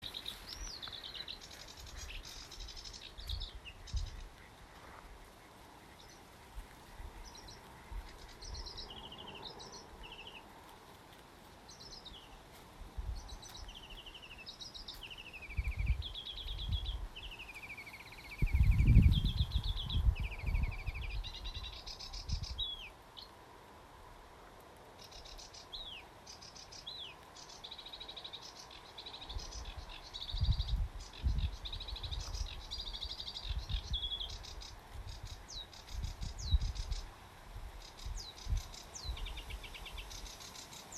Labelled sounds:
Sedge Warbler (Acrocephalus schoenobaenus)
- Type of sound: song
- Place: Strängnäs Municipality, Södermanlands län, Sweden
- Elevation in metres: 10
- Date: 2019-07-07 9:56